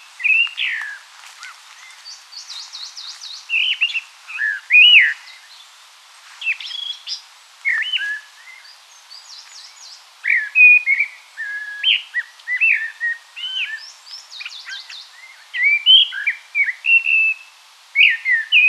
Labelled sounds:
Chinese Thrush (Turdus mupinensis)
- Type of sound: song